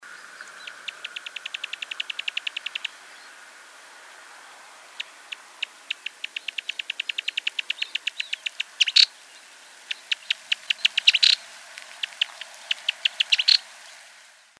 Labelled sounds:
Rufous-sided Pygmy Tyrant (Euscarthmus rufomarginatus)
- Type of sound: song
- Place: Guiné, Bahia, Brazil
- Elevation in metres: 1000
- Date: 2001-11-19 06:23